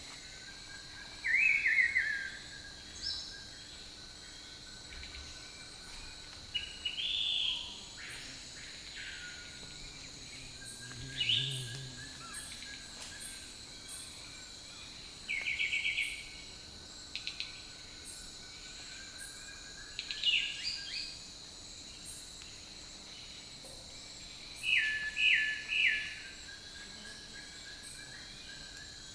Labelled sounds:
Lawrence's Thrush (Turdus lawrencii)